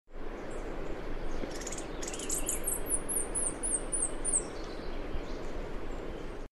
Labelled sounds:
Speckled Hummingbird (Adelomyia melanogenys)
- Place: Quebrada Honda, Chotas, Cajamarca, Peru
- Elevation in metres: 2800
- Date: 2008-08-14 8:09